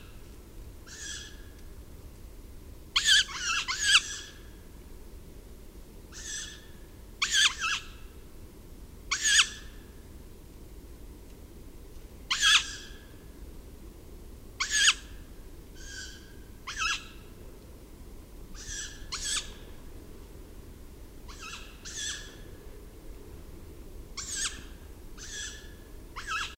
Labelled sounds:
Tawny Owl (Strix aluco)